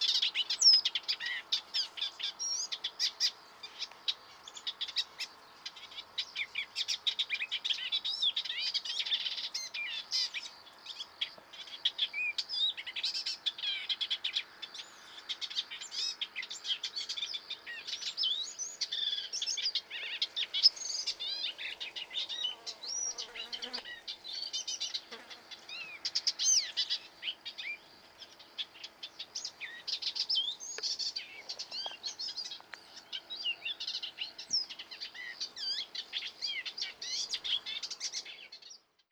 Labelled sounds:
Western Olivaceous Warbler (Iduna opaca)
- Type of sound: song